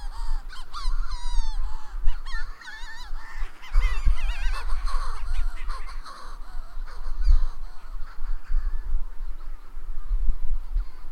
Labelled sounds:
Manx Shearwater (Puffinus puffinus)